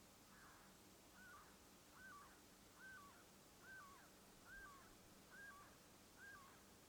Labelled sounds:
Great Spotted Cuckoo (Clamator glandarius)
- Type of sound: flight call, nocturnal flight call
- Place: Province de Boulemane, Fès-Meknès, Morocco
- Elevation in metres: 950
- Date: 2020-01-13 06:15